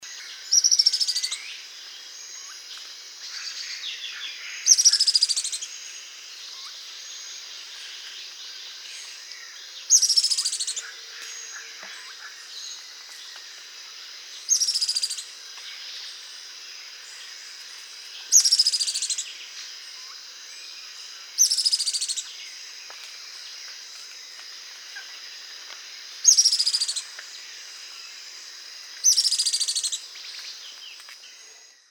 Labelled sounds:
Ornate Stipplethroat (Epinecrophylla ornata)
- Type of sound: song
- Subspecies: hoffmannsi
- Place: Serra dos Carajás. Grota Funda road, Brazil
- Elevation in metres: 240
- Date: 2005-10-28 06:40
- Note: Terra firme forest. In vines in high midstory